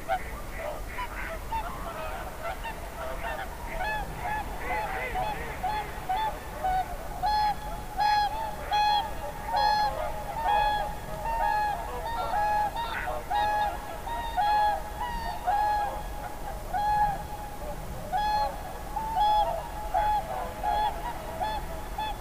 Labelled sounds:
Whooper Swan (Cygnus cygnus)
- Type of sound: call